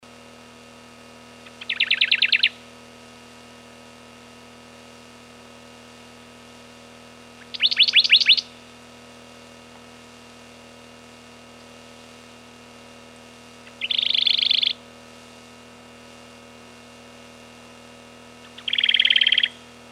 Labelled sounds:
Radde's Warbler (Phylloscopus schwarzi)
- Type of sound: song
- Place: Shelekhovsky District, Irkutsk Oblast, Russian Federation
- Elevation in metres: 850
- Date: 1994-06-29 10:30